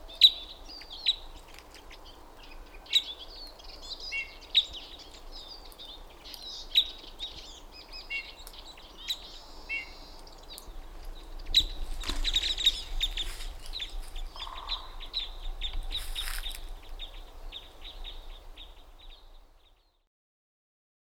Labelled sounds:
Red Crossbill (Loxia curvirostra)
- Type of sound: flight call